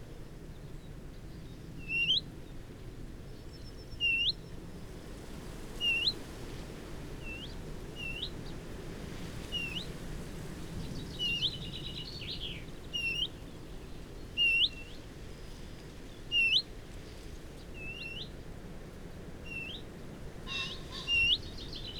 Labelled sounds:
Willow Warbler (Phylloscopus trochilus)
- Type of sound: call